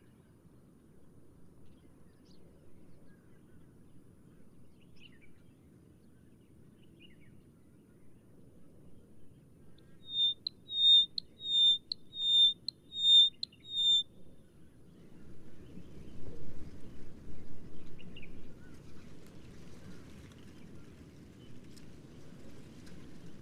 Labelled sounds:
Upland Pipit (Anthus sylvanus)
- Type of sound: song